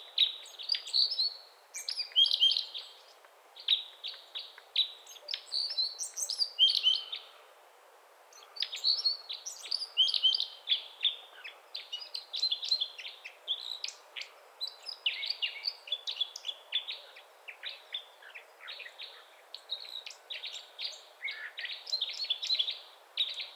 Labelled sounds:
Red Crossbill (Loxia curvirostra)